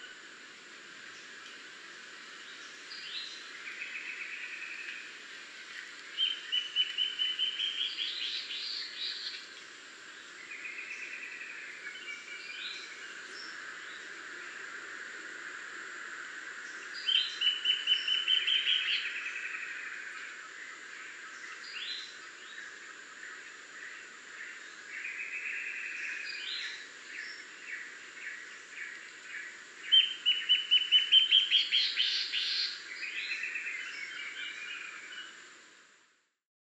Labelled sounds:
Guianan Warbling Antbird (Hypocnemis cantator)